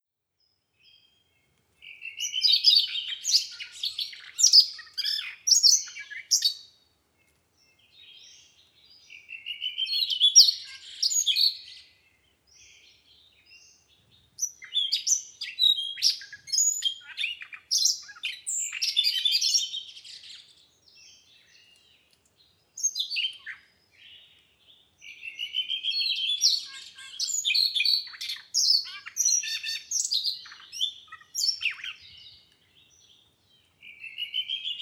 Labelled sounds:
Siberian Rubythroat (Calliope calliope)
- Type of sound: song
- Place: Mirnoye, Turukhansky District, Krasnoyarsk Krai, Russian Federation
- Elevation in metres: 20
- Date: 2017-06-02 04:00
- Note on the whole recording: Revised edit of XC376548